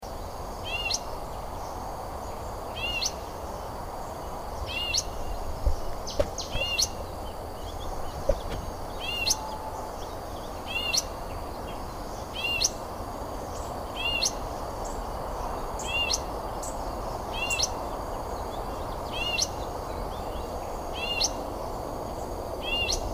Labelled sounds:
Olive Bulbul (Iole viridescens)
- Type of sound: call
- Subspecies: cinnamomeoventris
- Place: Ban Nai Chong, Tambon Thab Prik, Amphoe Mueang Krabi, Chang Wat Krabi, Thailand
- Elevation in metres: 190
- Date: 2013-02-09 09:00